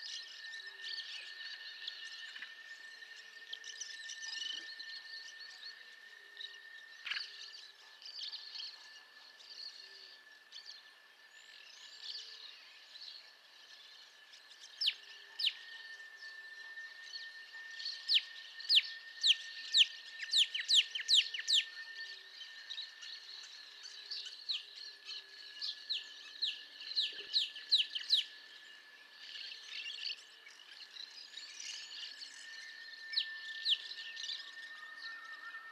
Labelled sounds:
Bolivian Blackbird (Oreopsar bolivianus)